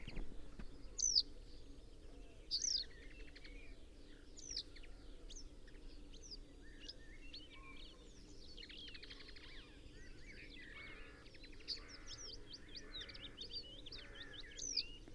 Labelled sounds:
Western Yellow Wagtail (Motacilla flava)
- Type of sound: call, flight call, song
- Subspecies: flavissima
- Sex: male
- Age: adult
- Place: Ryedale District (near Helperthorpe), North Yorkshire, England, United Kingdom
- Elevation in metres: 80
- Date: 2020-04-19 06:17
- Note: Yellow wagtail call ... song ... dpa 4060s in parabolic to MixPre3 ... not filtered ... background noise